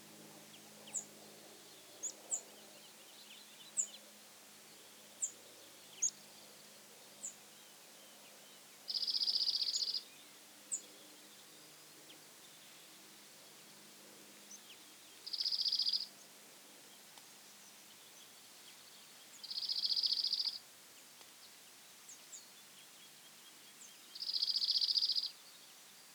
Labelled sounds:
Cirl Bunting (Emberiza cirlus)